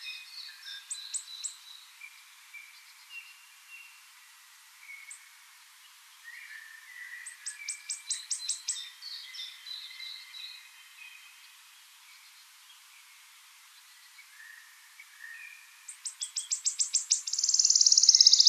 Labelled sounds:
Wood Warbler (Phylloscopus sibilatrix)
- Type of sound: song